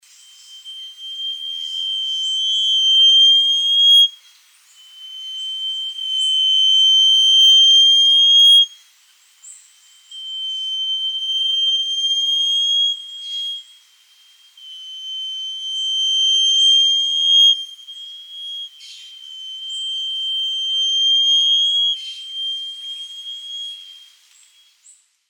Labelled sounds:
Black-and-gold Cotinga (Lipaugus ater)
- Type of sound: song
- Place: Serra dos Orgaos National Park. Teresopolis, Brazil
- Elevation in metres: 1500
- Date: 2002-09-12 11:00
- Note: Pedra do Sino trail. High altitude montane forest. Two birds singing high up in the canopy. One male seen. Note the dissonance between the two songs